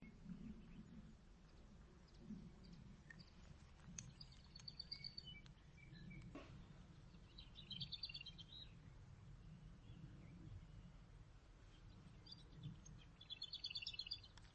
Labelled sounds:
Lesser Whitethroat (Curruca curruca)
- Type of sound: song
- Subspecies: curruca
- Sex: male
- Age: adult
- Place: Gmina Kęty (near Kęty), Powiat oświęcimski, Małopolskie, Poland
- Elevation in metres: 280
- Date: 2021-05-01 13:00
- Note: in a garden